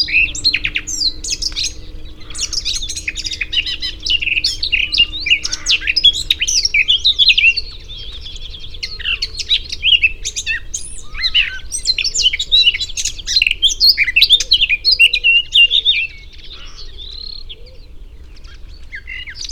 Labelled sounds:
Eurasian Blackcap (Sylvia atricapilla)
- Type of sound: song